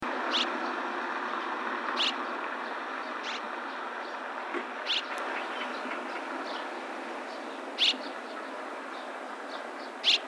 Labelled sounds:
Red-rumped Swallow (Cecropis daurica)
- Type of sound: call
- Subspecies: daurica
- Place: Changqing Town, Shaanxi, China
- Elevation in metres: 1100
- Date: 2012-06-24 11:00
- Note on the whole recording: Several adults and young birds sitting on a wire along the main street, nesting under the eaves of nearby houses. Calls of same birds as on XC113322